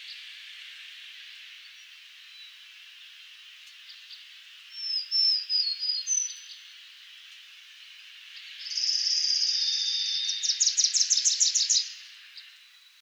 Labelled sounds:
Wilson's Warbler (Cardellina pusilla)
- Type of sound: song